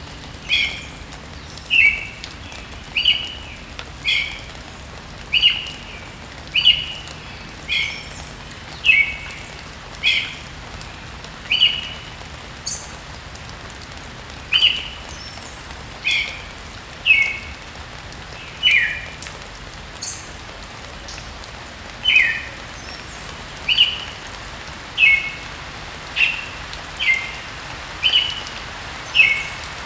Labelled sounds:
Red-legged Thrush (Turdus plumbeus)
- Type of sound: song